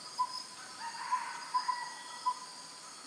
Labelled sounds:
Red Junglefowl (Gallus gallus)
- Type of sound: call
- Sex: male
- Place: Khao Yai NP, Thailand
- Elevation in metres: 800
- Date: 2023-03-16 17:00